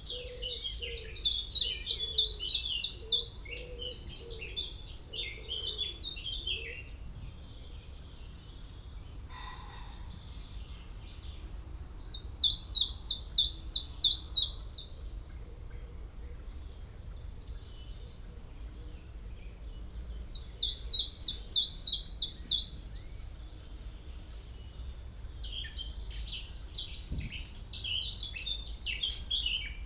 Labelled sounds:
Common Chiffchaff (Phylloscopus collybita)
- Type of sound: song